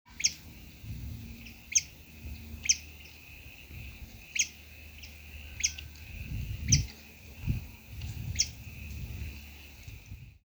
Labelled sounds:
Many-colored Rush Tyrant (Tachuris rubrigastra)
- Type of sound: song
- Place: Puren, Malleco Province, Araucania, Chile
- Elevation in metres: 80
- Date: 2024-03-24 15:00